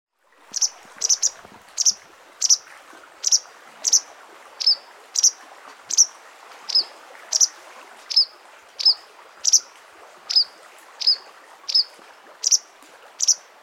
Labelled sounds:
White Wagtail (Motacilla alba)
- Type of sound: alarm call
- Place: Joensuu, Joensuu, North Karelia, Finland
- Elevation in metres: 110
- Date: 2014-06-20 15:00